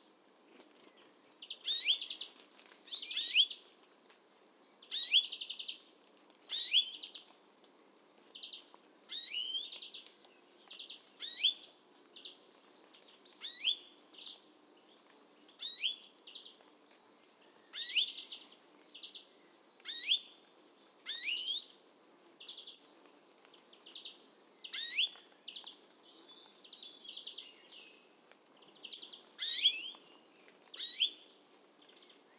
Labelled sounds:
European Greenfinch (Chloris chloris)